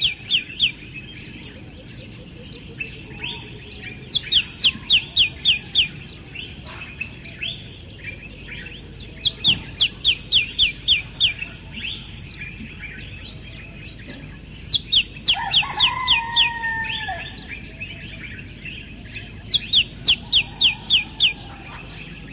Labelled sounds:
Splendid Sunbird (Cinnyris coccinigastrus)
- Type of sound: song